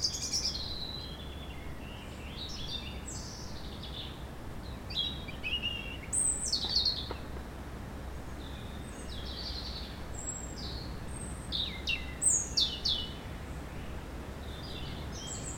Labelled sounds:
European Robin (Erithacus rubecula)
- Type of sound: song